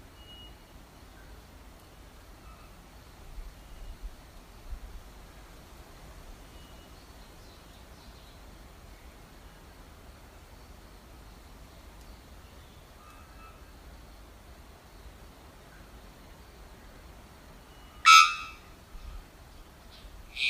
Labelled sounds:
Three-wattled Bellbird (Procnias tricarunculatus)
- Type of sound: song